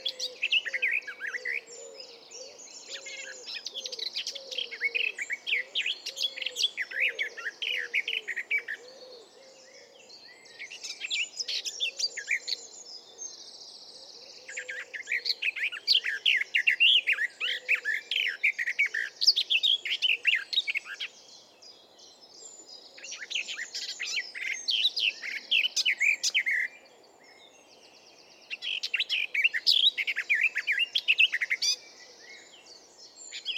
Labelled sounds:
Garden Warbler (Sylvia borin)
- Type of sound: song